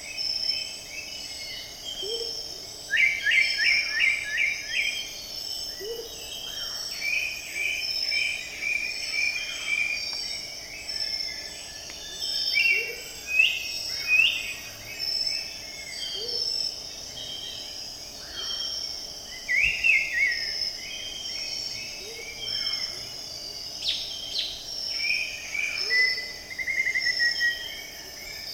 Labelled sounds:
Lawrence's Thrush (Turdus lawrencii)